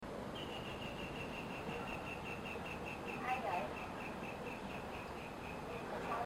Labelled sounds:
White-throated Kingfisher (Halcyon smyrnensis)
- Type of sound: call
- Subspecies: perpulchra
- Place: Hoi An, Quang Nam Province, Vietnam
- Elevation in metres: 0
- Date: 2016-01-16 09:00
- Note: A bird calling from a river. I saw two birds in the area but didn't see them calling